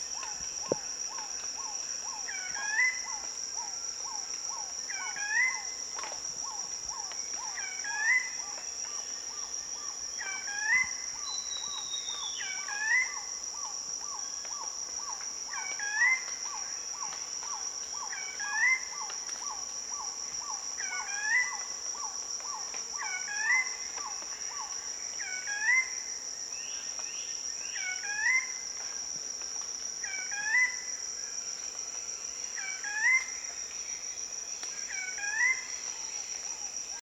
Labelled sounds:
Ruddy Foliage-gleaner (Clibanornis rubiginosus)
- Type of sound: song